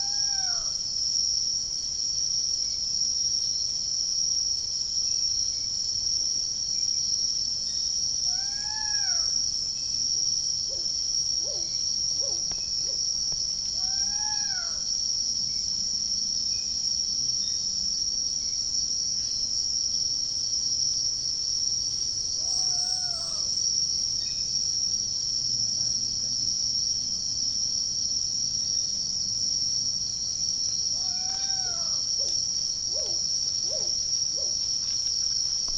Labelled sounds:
Mottled Owl (Strix virgata)
- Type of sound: song